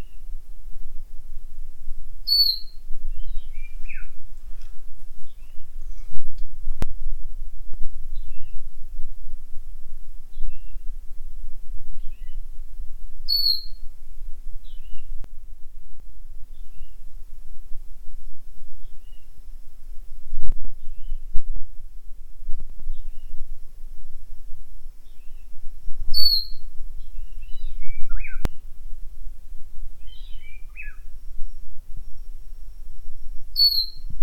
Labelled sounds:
Rufous Casiornis (Casiornis rufus)
- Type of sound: song